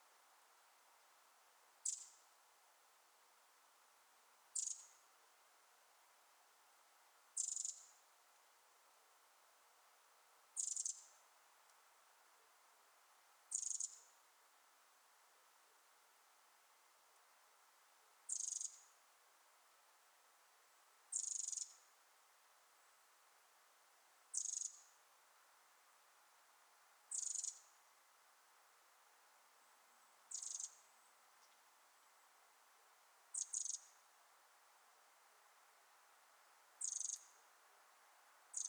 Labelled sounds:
Eurasian Wren (Troglodytes troglodytes)
- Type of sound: call
- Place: Hov, Uppsala, Uppsala län, Sweden
- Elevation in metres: 30
- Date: 2020-12-06 08:03